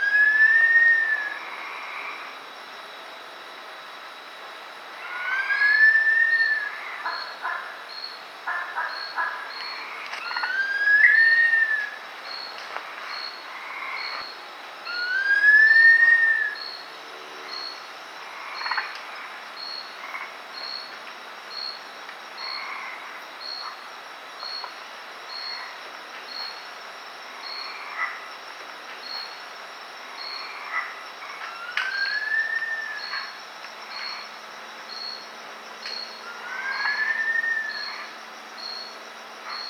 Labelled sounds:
Green-backed Kingfisher (Actenoides monachus)